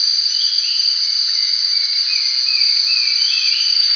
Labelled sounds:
Malaysian Hawk-Cuckoo (Hierococcyx fugax)